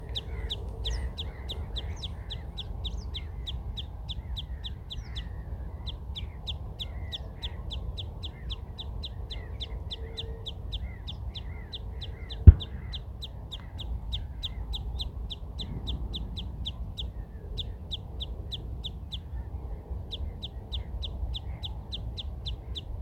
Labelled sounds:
Wood Sandpiper (Tringa glareola)
- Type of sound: alarm call
- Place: Kaniža, Bebrina, Općina Bebrina, Brod-Posavina County, Croatia
- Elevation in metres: 80
- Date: 2022-04-21 09:30